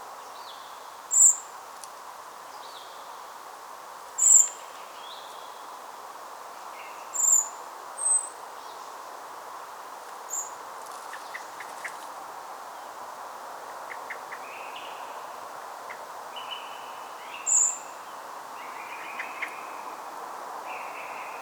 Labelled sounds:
Common Blackbird (Turdus merula)